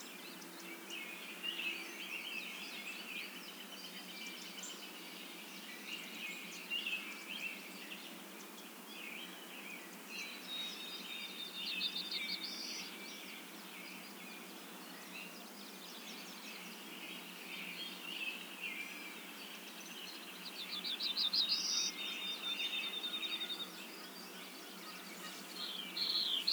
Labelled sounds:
Black-throated Blue Warbler (Setophaga caerulescens)